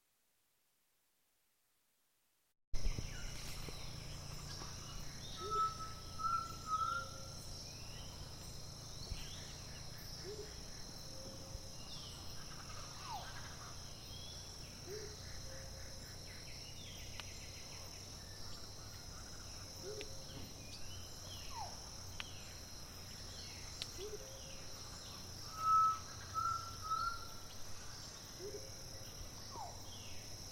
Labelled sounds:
Undulated Tinamou (Crypturellus undulatus)
- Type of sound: song
- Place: Villagarzon, Putumayo, Colombia
- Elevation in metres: 320
- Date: 2014-09-19 18:30
- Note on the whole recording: Hábitat: Cultivos mixtos de chontaduro y platano